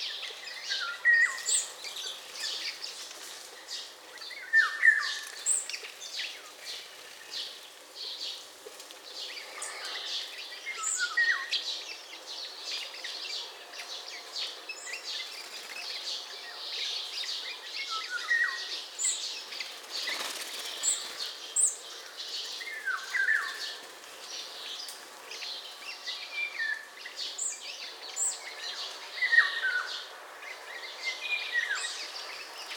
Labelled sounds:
Hawfinch (Coccothraustes coccothraustes)
- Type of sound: call